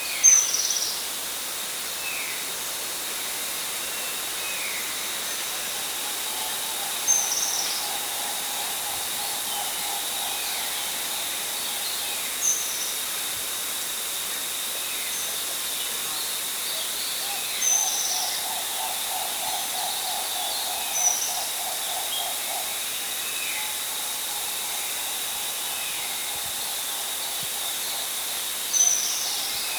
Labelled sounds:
Yellow-throated Woodland Warbler (Phylloscopus ruficapilla)
- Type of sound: call
- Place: Nyumbanitu, Udzungwa Mts, Iringa Region, Tanzania
- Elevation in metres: 1720